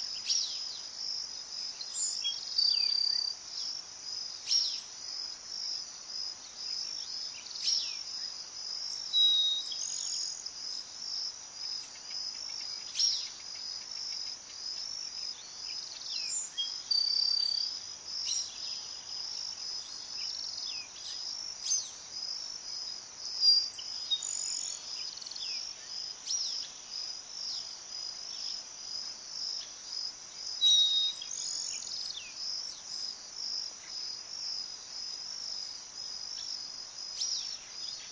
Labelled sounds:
Grassland Sparrow (Ammodramus humeralis)
- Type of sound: song